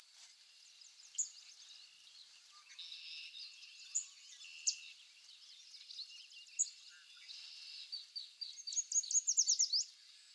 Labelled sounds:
American Yellow Warbler (Setophaga aestiva)
- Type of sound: call, song
- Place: Watts Flats WMA, Harmony Township (near Panama), Chautauqua County, New York, United States
- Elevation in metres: 440
- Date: 2019-05-01 06:30
- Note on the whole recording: 4db of amplification, high-pass filter used, intervals shortened